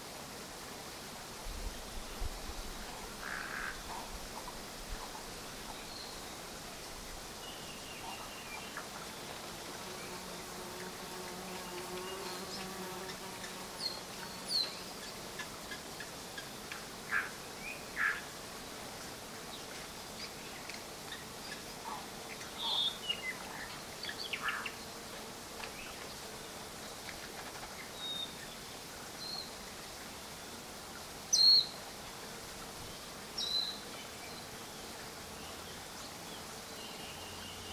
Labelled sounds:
Akohekohe (Palmeria dolei)